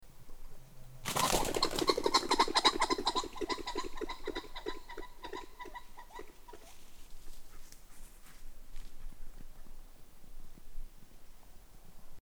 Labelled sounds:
Common Pheasant (Phasianus colchicus)
- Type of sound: flight call
- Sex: male
- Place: Cyców (near Sewerynów), Łęczna County, Lublin Voivodeship, Poland
- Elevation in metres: 170
- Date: 2009-10-11 12:00
- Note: Oktava MK012 stereo pair, zoom h4n, sniffing dog - Jagdterier in the background